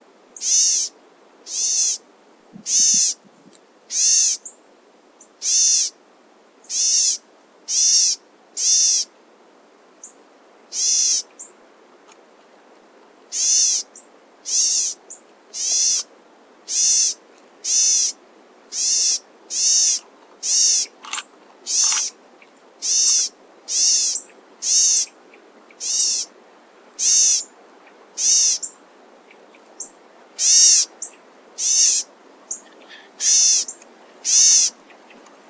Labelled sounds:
Black-capped Gnatcatcher (Polioptila nigriceps)
- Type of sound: call
- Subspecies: restricta
- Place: Florida Canyon Corral, United States
- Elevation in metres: 1200
- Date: 2014-12-17 16:15
- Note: Wind below 200 Hz filtered out, and Audacity Noise Removal and Amplify filters used